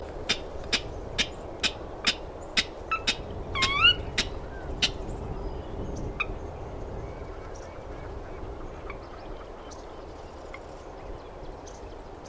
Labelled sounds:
Sora (Porzana carolina)
- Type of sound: call
- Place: Salton Sea, CA, United States
- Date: 2007-02-14 08:15
- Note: ID certainty 100%. (Archiv. tape 500 side A track 50 seq. A)